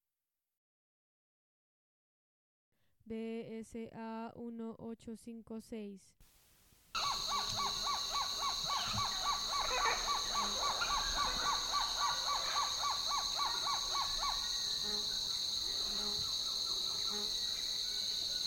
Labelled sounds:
Green-backed Trogon (Trogon viridis)